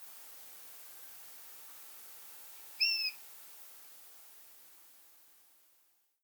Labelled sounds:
European Golden Plover (Pluvialis apricaria)
- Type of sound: nocturnal flight call
- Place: Ida Gerhard, Netherlands
- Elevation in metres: 10
- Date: 2022-08-24 00:02